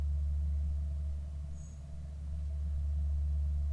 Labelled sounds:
Common Blackbird (Turdus merula)
- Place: Herwijnen, West Betuwe, Gelderland, Netherlands
- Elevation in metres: 0
- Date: 2022-09-11 07:51
- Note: Can someone make something out of this short call?